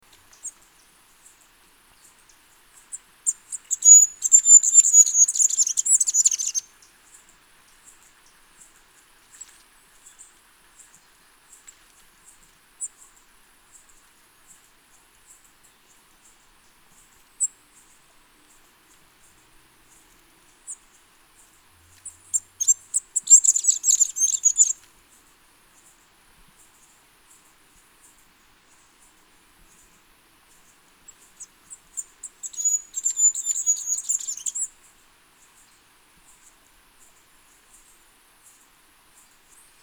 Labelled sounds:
Masked Flowerpiercer (Diglossa cyanea)
- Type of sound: song
- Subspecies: cyanea
- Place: Guacamayos Ridge, Napo, Ecuador
- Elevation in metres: 2000
- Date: 2011-01-15 09:40